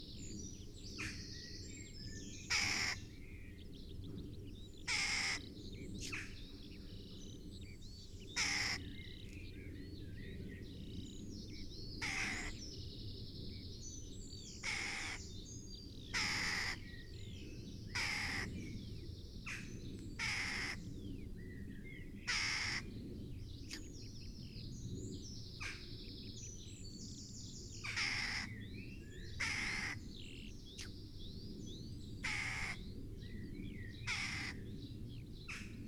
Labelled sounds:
Western Jackdaw (Coloeus monedula)
- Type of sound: call
- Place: Ryedale District (near West Heslerton), North Yorkshire, England, United Kingdom
- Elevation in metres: 160
- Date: 2015-06-10 07:03